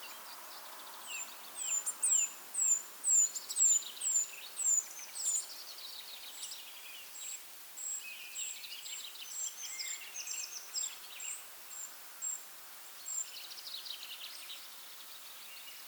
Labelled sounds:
Eurasian Treecreeper (Certhia familiaris)
- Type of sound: alarm call, call
- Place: Grande-Rivière Château, Jura, Bourgogne-Franche-Comté, France
- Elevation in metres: 900
- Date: 2021-03-25 06:30